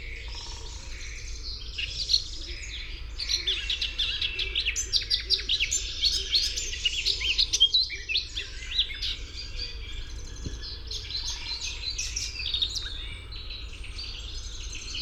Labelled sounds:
Eurasian Blackcap (Sylvia atricapilla)
- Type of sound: song
- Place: Ryedale District (near West Lutton), North Yorkshire, England, United Kingdom
- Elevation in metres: 100
- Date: 2009-04-14
- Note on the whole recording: Blackcap song ... not filtered ... parabolic ... background noise ... recorded early morning